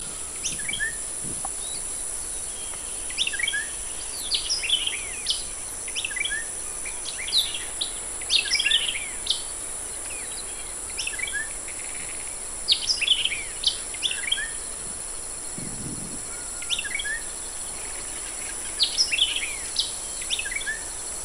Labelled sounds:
White-bellied Wren (Uropsila leucogastra)
- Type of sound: song
- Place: La Pesca area, Tamaulipas, Mexico
- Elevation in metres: 0
- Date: 2000-06-09 17:00
- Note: ID certainty 100%. (Archiv. tape 105 side A track 55 seq. A)